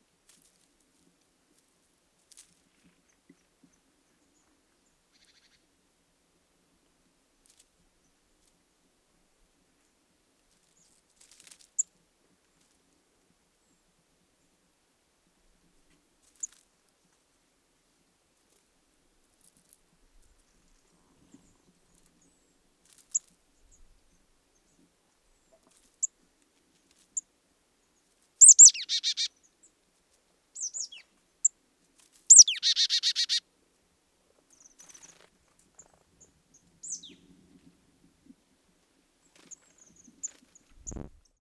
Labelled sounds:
Marsh Tit (Poecile palustris)
- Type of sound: call